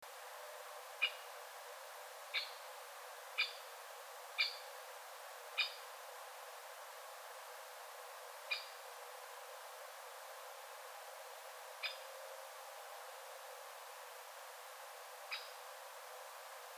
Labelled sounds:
Great Spotted Woodpecker (Dendrocopos major)
- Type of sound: alarm call
- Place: Bobingen / Schwettinger -in Bayern, Germany
- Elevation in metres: 516
- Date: 2018-09-05